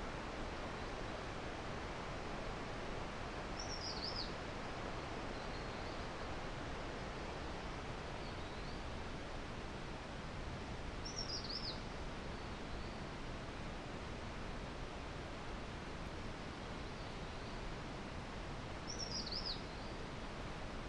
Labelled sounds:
Chestnut-headed Tesia (Cettia castaneocoronata)
- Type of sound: song